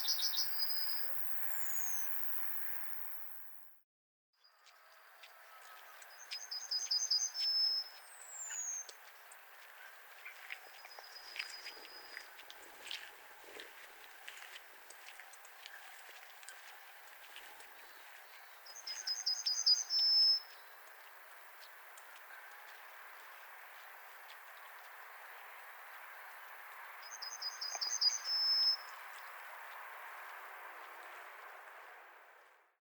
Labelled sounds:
Yellowhammer (Emberiza citrinella)
- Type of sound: song